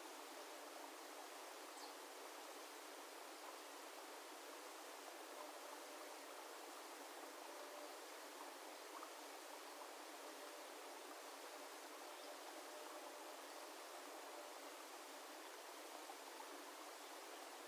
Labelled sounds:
Marsh Tit (Poecile palustris)
- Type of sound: call